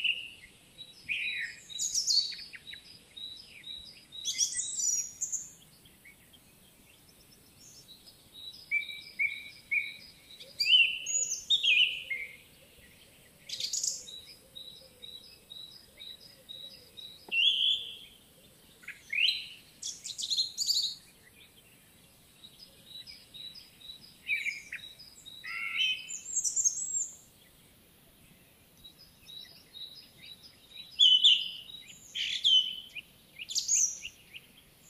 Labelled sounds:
Song Thrush (Turdus philomelos)
- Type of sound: song